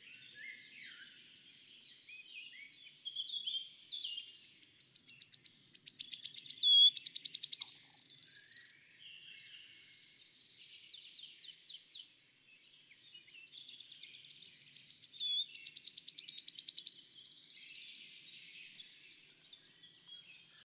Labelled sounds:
Wood Warbler (Phylloscopus sibilatrix)
- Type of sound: song